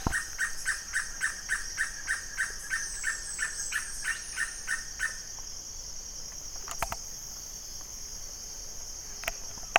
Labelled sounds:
Bamboo Foliage-gleaner (Anabazenops dorsalis)
- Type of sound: song
- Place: Reserva Maycu, Nangaritza, Provincia de Zamora Chinchipe, Ecuador
- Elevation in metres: 1000
- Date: 2014-02-05 08:00